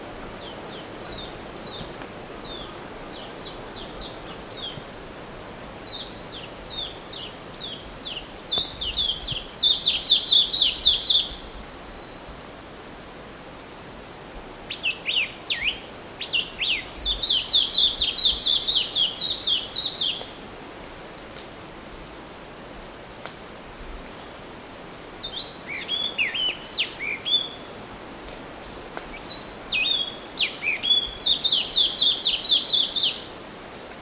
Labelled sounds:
Southern Yellow White-eye (Zosterops anderssoni)
- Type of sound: song
- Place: Suni camp, Chita Forest, southern Udzungwa Scarp, Tanzania
- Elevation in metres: 1603
- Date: 2019-07-16 10:03